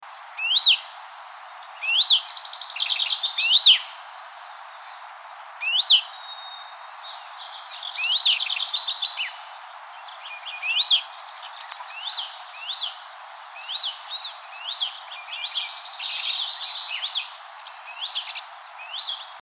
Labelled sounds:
Cassin's Finch (Haemorhous cassinii)
- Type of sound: call
- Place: Routt County, Colorado, United States
- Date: 2007-06-22 09:25
- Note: calls from an adult female-plumaged bird